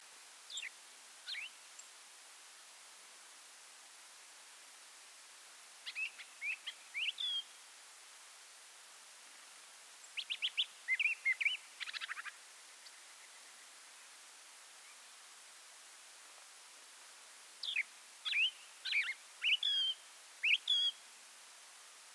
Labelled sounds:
Crissal Thrasher (Toxostoma crissale)
- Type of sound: song
- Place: Newberry Mountains, Clark County, Nevada, United States
- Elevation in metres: 1300
- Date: 2013-01-30 09:00